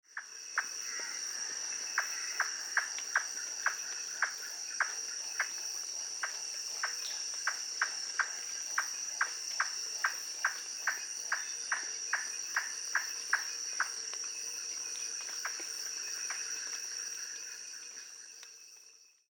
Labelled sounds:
Western Nicator (Nicator chloris)
- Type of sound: alarm call
- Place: Nsuta Forest, Ghana
- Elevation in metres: 60
- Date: 2017-11-07 06:50